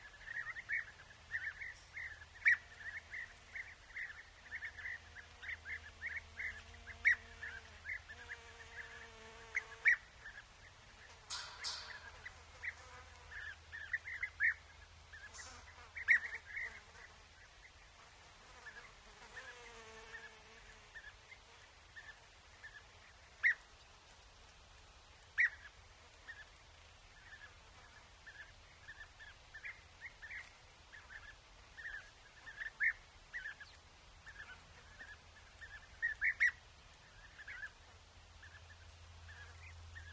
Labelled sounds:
European Bee-eater (Merops apiaster)